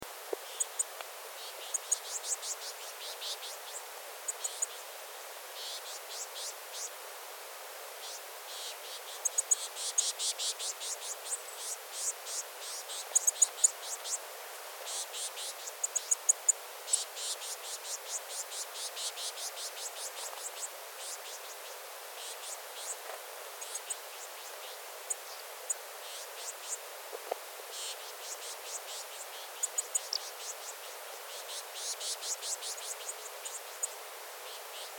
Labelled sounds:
Plumbeous Sierra Finch (Geospizopsis unicolor)
- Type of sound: call
- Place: Páramo La Águila, Mérida, Venezuela
- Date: 2007-01-10 09:15